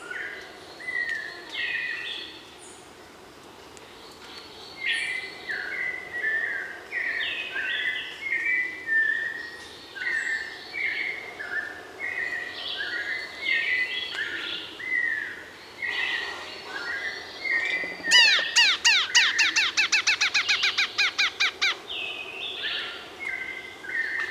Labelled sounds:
Grey-hooded Flycatcher (Mionectes rufiventris)
- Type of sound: song